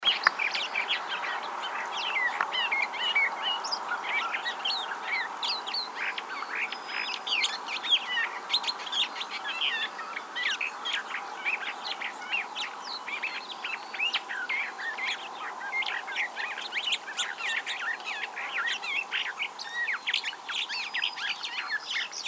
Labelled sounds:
Bendire's Thrasher (Toxostoma bendirei)
- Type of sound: song
- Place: Santa Cruz Flats, Eloy, Pinal County, Arizona, United States
- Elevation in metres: 480
- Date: 2018-01-13 11:09
- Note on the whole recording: Same bird as XC409662